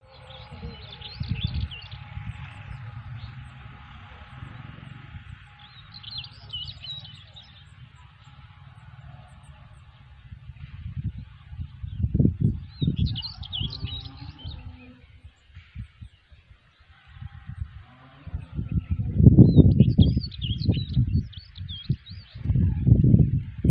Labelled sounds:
African Stonechat (Saxicola torquatus)
- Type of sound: call, song
- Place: Loitokitok forest near the outward bound school, Kenya
- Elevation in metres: 1800
- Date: 2021-08-07 14:48